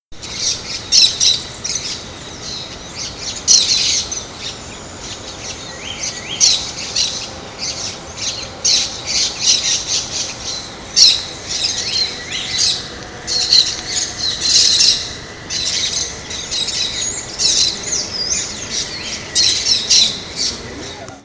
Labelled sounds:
Plain Parakeet (Brotogeris tirica)
- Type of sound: call
- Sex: female, male
- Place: Instituto Butantan, São Paulo city, São Paulo State, Brazil
- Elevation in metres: 750
- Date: 2012-08-12 09:00
- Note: A flock about 12 individuals. Is a common species in São Paulo city